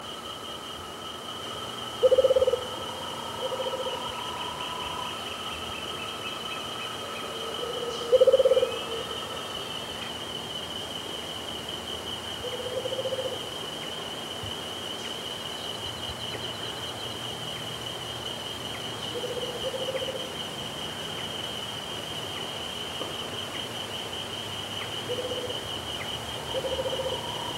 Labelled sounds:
Rufous-capped Motmot (Baryphthengus ruficapillus)
- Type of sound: song
- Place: Intervales National Park, Sao Paulo, Brazil
- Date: 2004-08-05 06:00
- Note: ID certainty 100%. (Archiv. tape 330 side B track 8 seq. A)